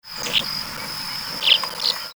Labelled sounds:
Brown-chested Martin (Progne tapera)
- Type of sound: canto
- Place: REVIS Rio dos Frades, Porto Seguro-BA, Bahia, Brazil
- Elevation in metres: 10
- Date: 2017-07-02 08:05
- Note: habitat:Restinga; recorder:Sony PCM-M10; microphone:Sennheiser ME-066; volume setting:7.; weather:Ensolarado